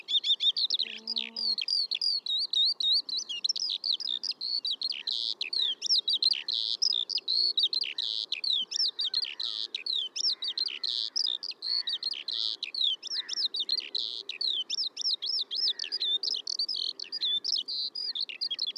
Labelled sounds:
Eurasian Skylark (Alauda arvensis)
- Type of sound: song
- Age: adult
- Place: Daviaud - Champ Fourny, France
- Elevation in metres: 0
- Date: 2022-04-18 09:00